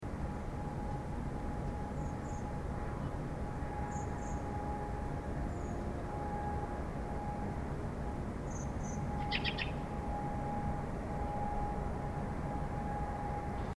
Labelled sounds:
Fieldfare (Turdus pilaris)
- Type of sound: nocturnal flight call
- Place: Bremerhaven, Bremen, Germany
- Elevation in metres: 10
- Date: 2020-11-27 22:00